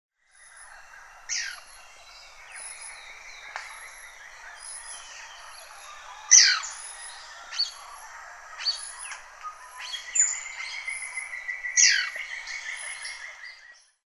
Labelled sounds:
White-bearded Manakin (Manacus manacus)
- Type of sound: call
- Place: Lower Rio Caura area, Bolivar 50 -, Venezuela
- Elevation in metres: 100
- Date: 1997-03-26 07:15